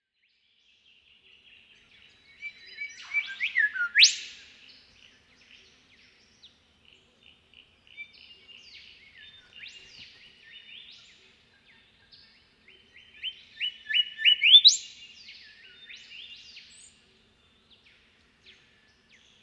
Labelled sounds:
Australian Golden Whistler (Pachycephala pectoralis)
- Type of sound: song
- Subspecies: youngi
- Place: Burralow Creek Campground, Blue Mountains, Australia
- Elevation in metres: 150
- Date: 2017-10-15 16:00